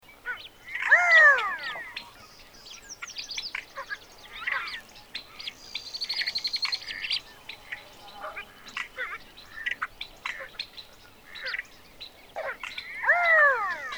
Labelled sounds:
Redhead (Aythya americana)
- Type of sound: call
- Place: Burke County prairie potholes, North Dakota, United States
- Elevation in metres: 750
- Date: 2012-05-10 11:20
- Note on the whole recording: natural vocalization; calls from a male bird swimming on a small prairie pothole